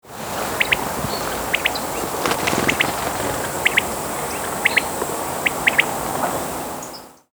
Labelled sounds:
Common Quail (Coturnix coturnix)
- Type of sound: song
- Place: Sojamaa, Tartu Parish, Tartu maakond, Estonia
- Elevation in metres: 40
- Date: 2019-08-10 17:30